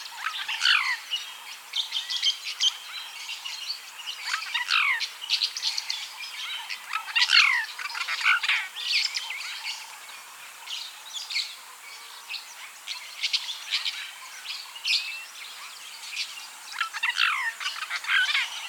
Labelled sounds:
Ashy Starling (Lamprotornis unicolor)
- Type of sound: song